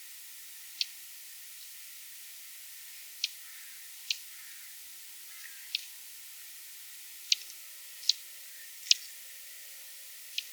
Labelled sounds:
Dusky Warbler (Phylloscopus fuscatus)